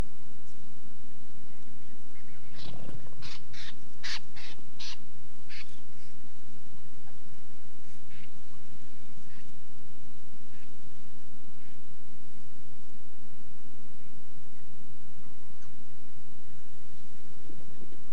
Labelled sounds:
Common Snipe (Gallinago gallinago)
- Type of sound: nocturnal flight call
- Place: Carne, Wexford, County Wexford, Ireland
- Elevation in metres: 0
- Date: 2022-08-27 02:00
- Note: Leaving roost